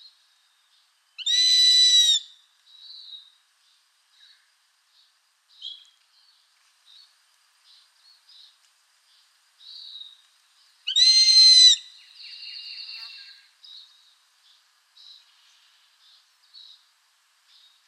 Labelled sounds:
Zone-tailed Hawk (Buteo albonotatus)
- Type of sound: call